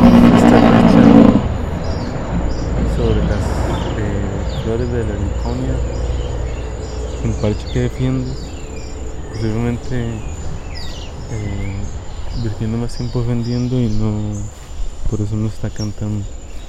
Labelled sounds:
Scaly-breasted Hummingbird (Phaeochroa cuvierii)
- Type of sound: song